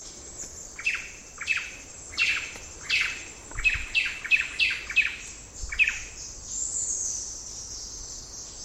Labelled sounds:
Bay Wren (Cantorchilus nigricapillus)
- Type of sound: duet, song
- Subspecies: odicus
- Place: Isla Escudo de Veraguas, Panama
- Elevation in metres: 2
- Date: 2011-10-06 09:04